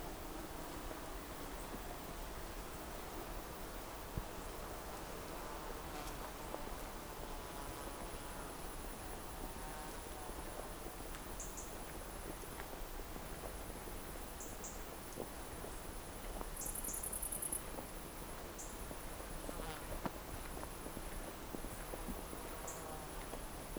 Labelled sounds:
Great Green Bush-cricket (Tettigonia viridissima)
- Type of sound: calling song